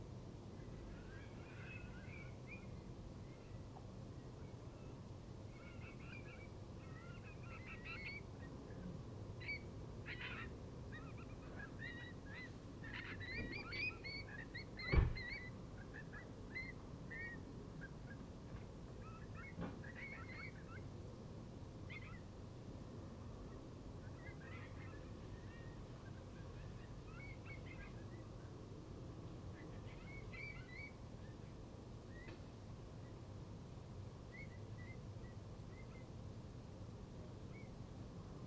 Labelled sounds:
Eurasian Whimbrel (Numenius phaeopus)
- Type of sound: nocturnal flight call
- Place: Arrondissement de Caen (near Feuguerolles-Bully), Calvados, Normandie, France
- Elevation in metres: 60
- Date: 2022-08-05 00:18